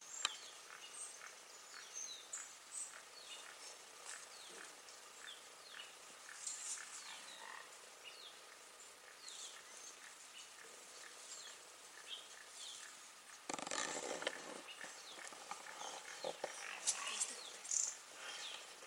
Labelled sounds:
Horned Guan (Oreophasis derbianus)
- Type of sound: alarm call, call
- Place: Parque Regional Municipal (Astillero De San Marcos), San Marcos, Guatemala
- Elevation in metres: 2300
- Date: 2019-03-09 08:00